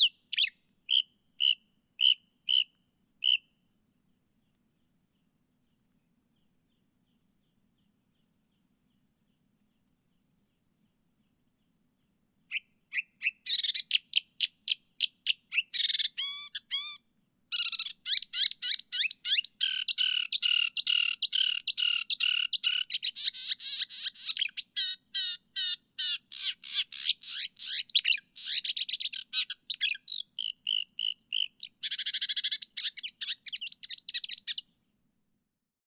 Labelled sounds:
Marsh Warbler (Acrocephalus palustris)
- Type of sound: song